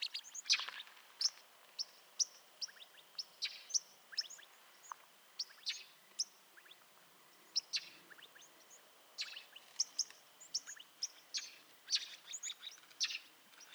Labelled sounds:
Curve-billed Thrasher (Toxostoma curvirostre)
- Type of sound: call